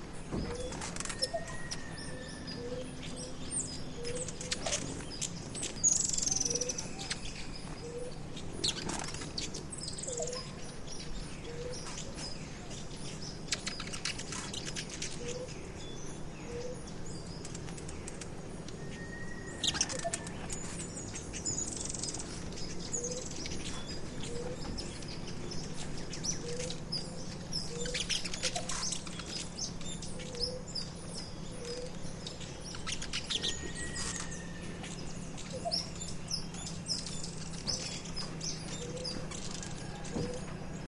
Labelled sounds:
Little Tinamou (Crypturellus soui)
- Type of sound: song